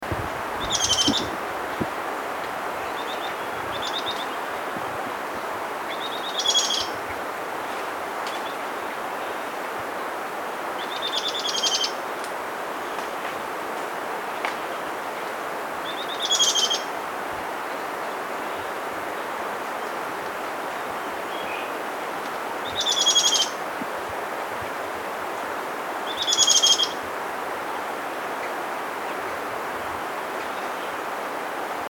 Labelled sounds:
Yunnan Fulvetta (Alcippe fratercula)
- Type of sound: call
- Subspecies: fratercula
- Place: Doi Inthanon National Park, North Western Thailand, Thailand
- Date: 1998-01-12